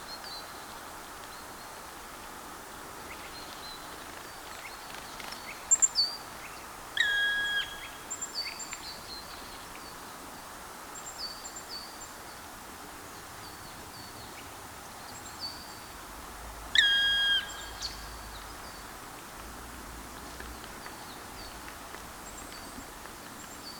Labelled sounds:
Black Woodpecker (Dryocopus martius)